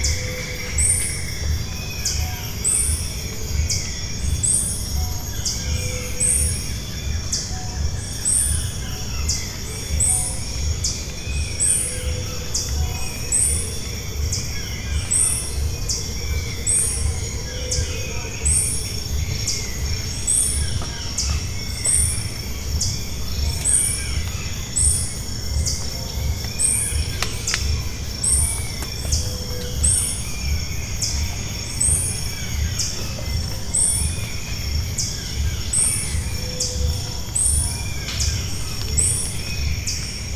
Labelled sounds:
Paradise Tanager (Tangara chilensis)
- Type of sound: song